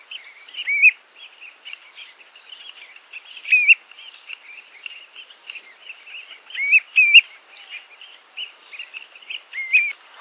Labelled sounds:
Common Ringed Plover (Charadrius hiaticula)
- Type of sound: flight call
- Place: Hyères, Var, Provence-Alpes-Côte d'Azur, France
- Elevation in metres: 0
- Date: 2017-04-28 18:30